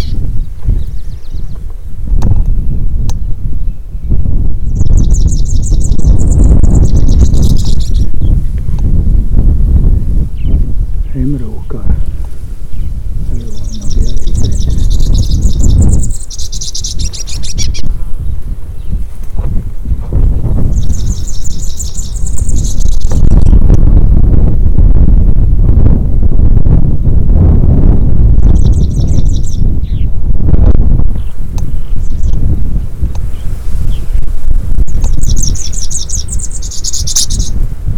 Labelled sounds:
Greater Yellow Finch (Sicalis auriventris)
- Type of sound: song